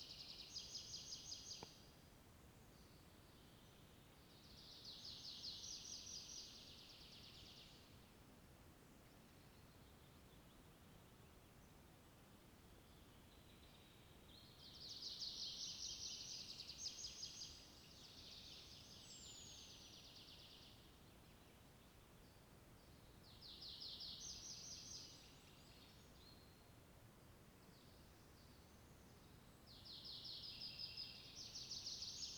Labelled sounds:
Tree Pipit (Anthus trivialis)
- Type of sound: song